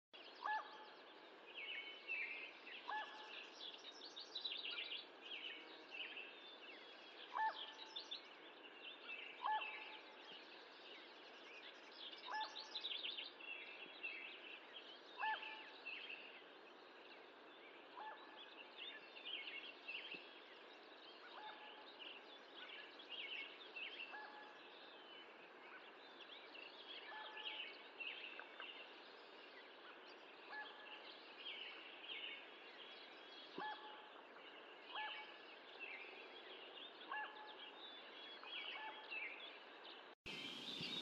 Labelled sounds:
Northern Raven (Corvus corax)
- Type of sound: call
- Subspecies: sinuatus
- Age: adult
- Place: Lower Penstemon CG, South Hills, Idaho, United States
- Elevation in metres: 2000
- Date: 2018-06-14 05:11
- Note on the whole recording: boink calls; bird calling not seen, another seen flying in during this; interval altered at 0:41 for the other bird calling; interval shortened at 0:59, after which pair, one in flight, one widely apart; a rather odd call after 1:07; interval shortened again at 2:16 and, from 30 minutes later, at 2:45; quality varies greatly